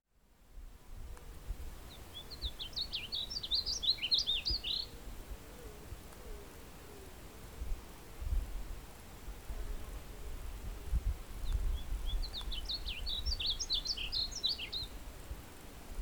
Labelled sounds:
Warbling Vireo (Vireo gilvus)
- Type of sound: song
- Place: Picture Canyon, Baca County, Colorado, United States
- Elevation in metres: 1300
- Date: 2016-06-09 16:10
- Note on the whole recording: Singing from a Juniper Tree. The Greater Roadrunner is the wowa, wowa, woo, woo